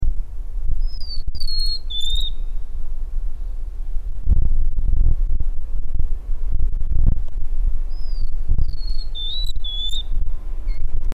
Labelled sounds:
Buff-breasted Mountain Tanager (Dubusia taeniata)
- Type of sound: song
- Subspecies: taeniata
- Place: Papallacta Pass, Napo, Ecuador
- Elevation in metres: 3600
- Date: 2007-02-14 9:30
- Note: Near a polylepis grove